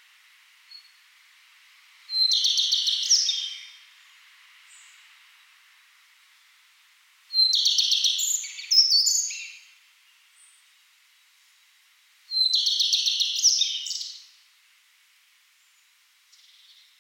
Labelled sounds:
Common Redstart (Phoenicurus phoenicurus)
- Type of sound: song